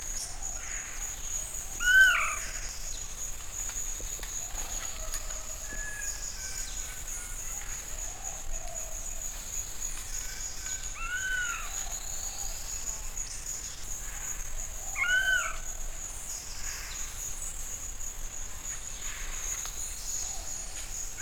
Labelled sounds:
Mouse-colored Antshrike (Thamnophilus murinus)
- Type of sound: call
- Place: km 88 area, Bolivar, Venezuela
- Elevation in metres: 100
- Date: 1994-10-22 08:30
- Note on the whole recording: ID certainty 100%. (Archiv. tape 13 side B track 13 seq. C)